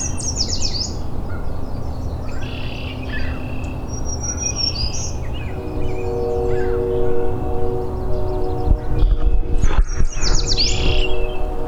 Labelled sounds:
Black-throated Green Warbler (Setophaga virens)